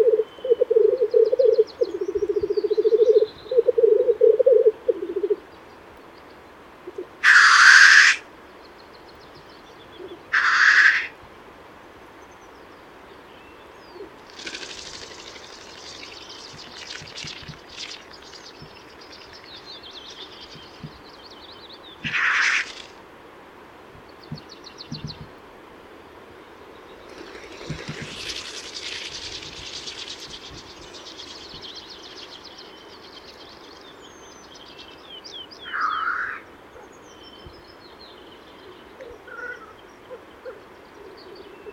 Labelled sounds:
Black Grouse (Lyrurus tetrix)
- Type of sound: song